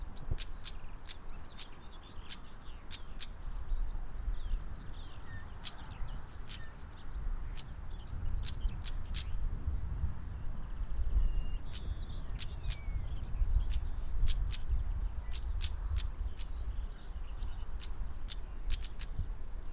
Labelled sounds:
European Stonechat (Saxicola rubicola)
- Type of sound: alarm call
- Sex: female, male
- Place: Nienburg/Weser (near Stolzenau), Detmold, Lower Saxony, Germany
- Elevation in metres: 30
- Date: 2022-05-07 13:30